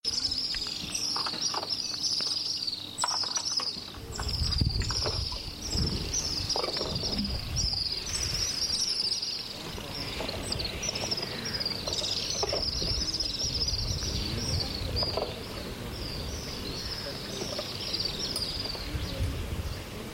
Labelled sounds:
Little Swift (Apus affinis)
- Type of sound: flight call
- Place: Kruger Park, Ehlanzeni, Mpumalanga, South Africa
- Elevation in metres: 200
- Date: 2015-12-18 05:30